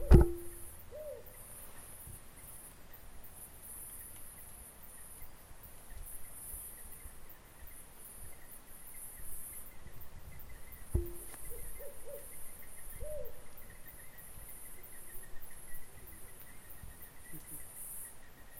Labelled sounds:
Rufous-banded Owl (Strix albitarsis)
- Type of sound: call
- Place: Santa Rosa de Osos, Antioquia, Colombia
- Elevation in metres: 2700
- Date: 2016-04-13 19:00
- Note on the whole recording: It was not possible to see the individual, so not ecological or behavioral information available. Recording was inside forest. Recording distance was at least 50 meters